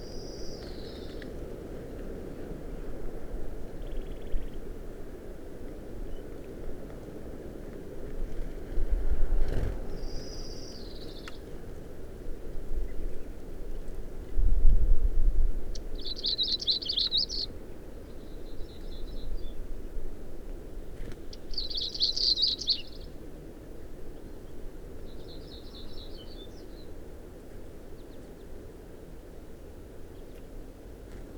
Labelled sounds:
Black-throated Grey Warbler (Setophaga nigrescens)